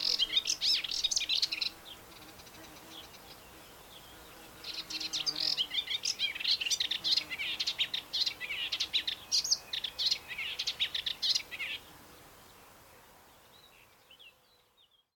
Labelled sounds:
Melodious Warbler (Hippolais polyglotta)
- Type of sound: song